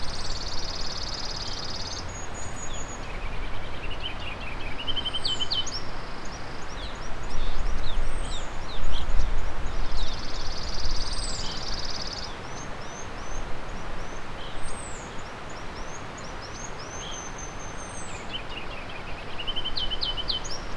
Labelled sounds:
Ruby-crowned Kinglet (Corthylio calendula)
- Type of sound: song
- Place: Missoula, Missoula County, Montana, United States
- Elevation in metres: 950
- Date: 2018-05-23 11:35